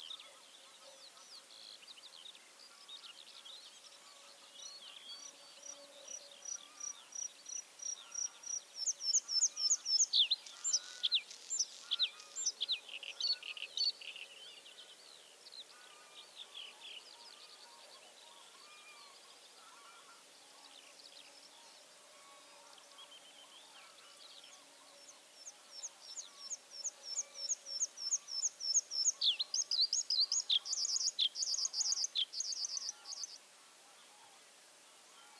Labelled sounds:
Bluethroat (Luscinia svecica)
- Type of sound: song